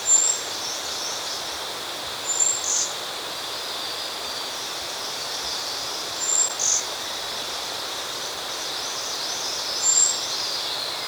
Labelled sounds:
Rufous-bellied Niltava (Niltava sundara)